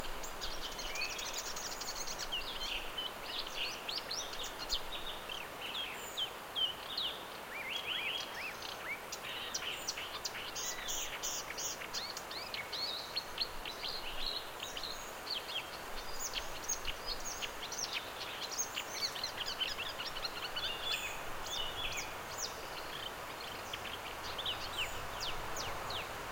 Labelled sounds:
Marsh Warbler (Acrocephalus palustris)
- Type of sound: song
- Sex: male
- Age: adult
- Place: Dubrava, Brescki rajon, Brest Region, Belarus
- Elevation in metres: 160
- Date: 2023-06-01 11:57
- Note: Another mystery for me